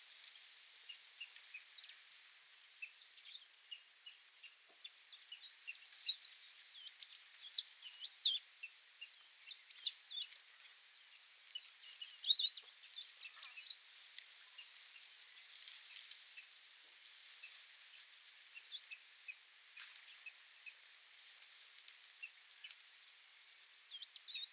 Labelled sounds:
Eurasian Penduline Tit (Remiz pendulinus)
- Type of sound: call, song, subsong
- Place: D779, Étang de Charnier, Étang de Crey, Camargue, France
- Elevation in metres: 0
- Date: 2022-02-12 15:00